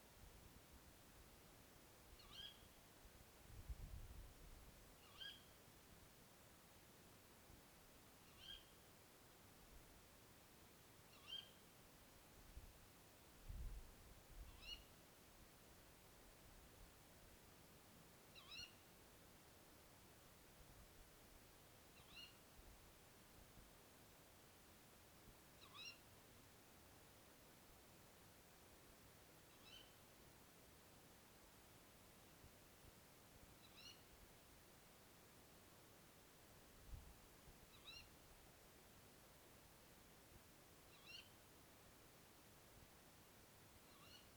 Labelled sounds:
Tawny Owl (Strix aluco)
- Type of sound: call